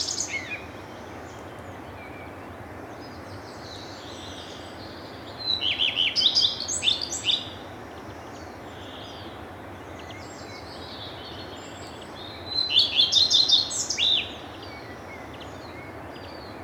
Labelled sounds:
Common Redstart (Phoenicurus phoenicurus)
- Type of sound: song